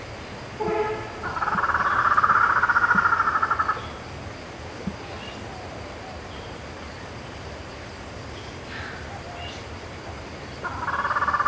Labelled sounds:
Germain's Peacock-Pheasant (Polyplectron germaini)
- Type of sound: call, song
- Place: Dong Nai, Tân Phú District, Dong Nai, Vietnam
- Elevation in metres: 120
- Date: 2024-03-19 10:00